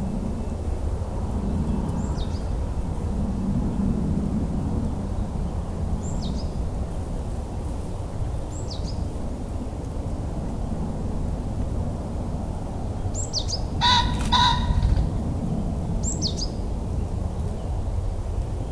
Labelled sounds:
Common Pheasant (Phasianus colchicus)
- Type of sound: song